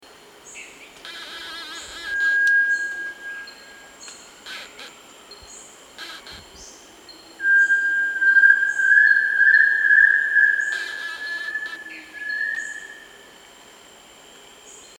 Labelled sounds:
Variegated Tinamou (Crypturellus variegatus)
- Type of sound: song
- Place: Amajari, State of Roraima, Brazil
- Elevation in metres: 130
- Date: 2019-02-05 07:00